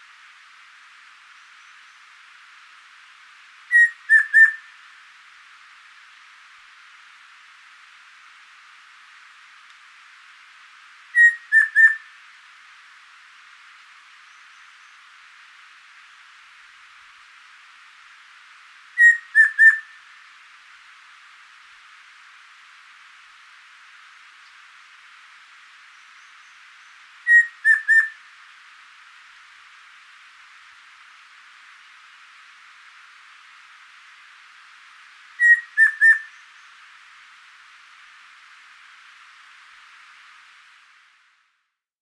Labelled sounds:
Bay Antpitta (Grallaria capitalis)
- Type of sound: song